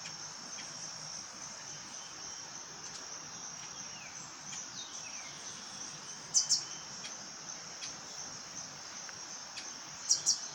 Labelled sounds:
Red-crowned Ant Tanager (Habia rubica)
- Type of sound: call